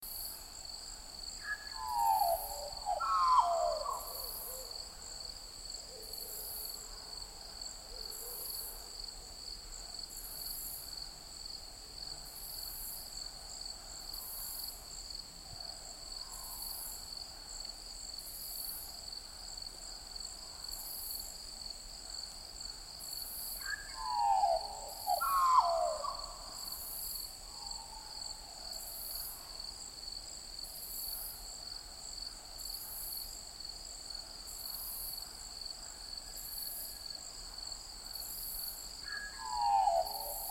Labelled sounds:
Australian Magpie (Gymnorhina tibicen)
- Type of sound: song
- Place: Wasur National Park, Papua, Indonesia
- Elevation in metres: 10
- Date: 2012-09-23 04:34